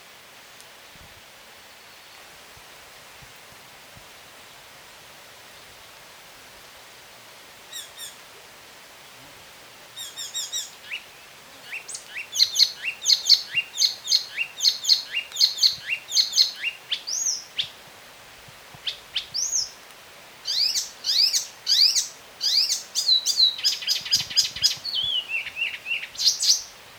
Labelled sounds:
Icterine Warbler (Hippolais icterina)
- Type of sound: song